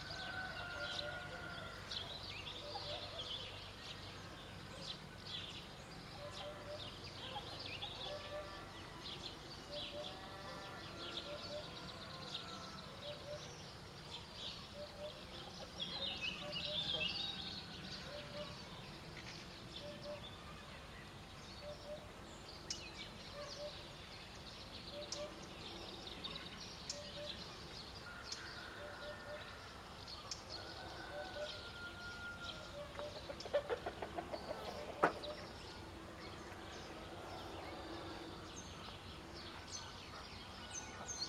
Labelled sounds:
Eurasian Hoopoe (Upupa epops)
- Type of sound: song